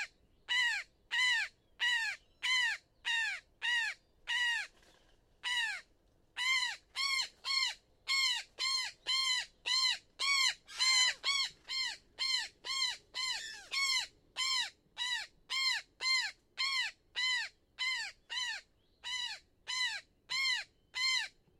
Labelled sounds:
Brown Jay (Psilorhinus morio)
- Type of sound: call